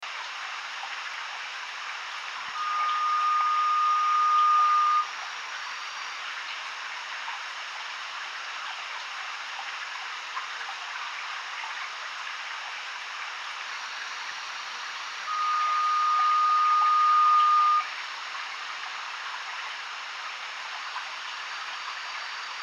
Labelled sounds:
Graceful Pitta (Erythropitta venusta)
- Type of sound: song
- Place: Tapan Road, West Sumatra, Sumatra, Indonesia
- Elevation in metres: 1150
- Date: 2016-07-08 15:28